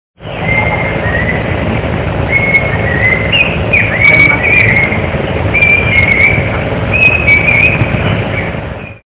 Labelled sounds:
Rusty-breasted Cuckoo (Cacomantis sepulcralis)
- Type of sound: song
- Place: Prigen-Pasuruan, East Java, Indonesia
- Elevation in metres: 1000
- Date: 2013-04-27 06:30
- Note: Sound was recorded in an open Pine production forest. This bird is common in this spot, and the weather was sunny